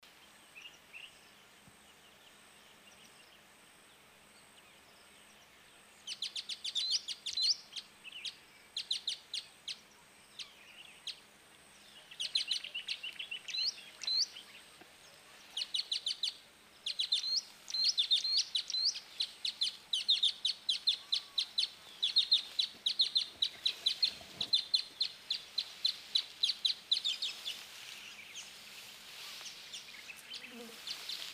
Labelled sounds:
Tawny-flanked Prinia (Prinia subflava)
- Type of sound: roep
- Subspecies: subflava
- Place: Paraa Lodge, Murchison Falls NP, Acholl District, Uganda
- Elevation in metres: 630
- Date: 2010-06-21 9:34